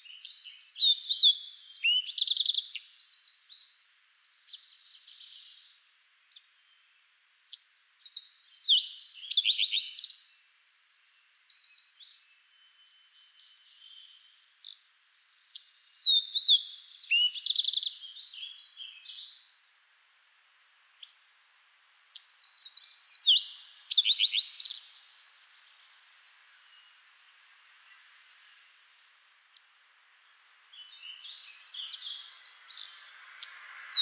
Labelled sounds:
Sooty Fox Sparrow (Passerella unalaschcensis)
- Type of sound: song